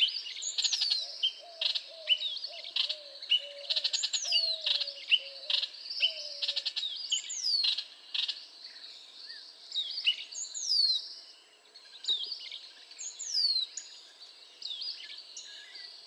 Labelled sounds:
Rose-throated Becard (Pachyramphus aglaiae)
- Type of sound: dawn song